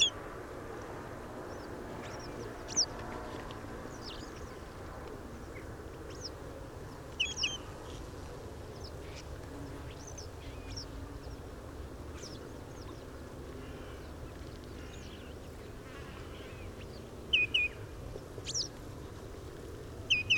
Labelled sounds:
Common Greenshank (Tringa nebularia)